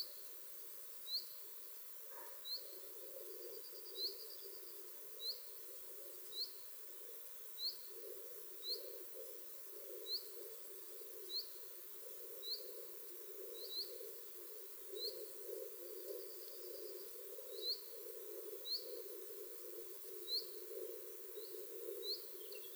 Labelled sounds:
Common Chiffchaff (Phylloscopus collybita)